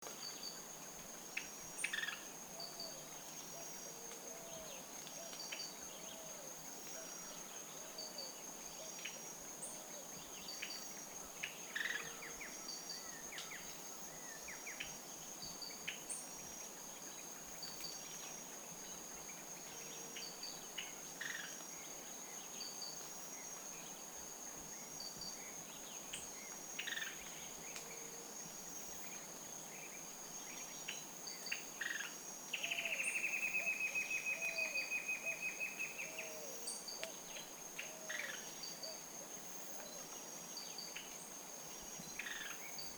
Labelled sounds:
Smoky-fronted Tody-Flycatcher (Poecilotriccus fumifrons)
- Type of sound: song
- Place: Conde, State of Bahia, Brazil
- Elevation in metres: 100
- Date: 2014-02-04 06:00